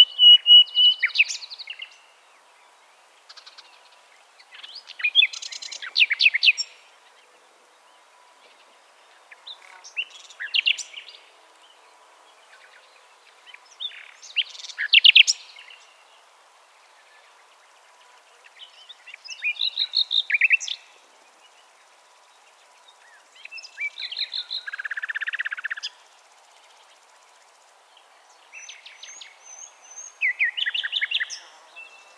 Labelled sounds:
Common Nightingale (Luscinia megarhynchos)
- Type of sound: song